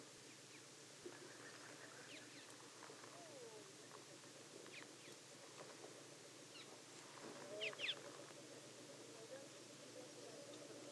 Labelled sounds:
Mongolian Finch (Bucanetes mongolicus)
- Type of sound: alarm call, flight call
- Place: Tsagaan Burgaasanii Hüryee, Zereg, Khovd, Mongolia
- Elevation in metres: 1100
- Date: 2022-09-02 17:30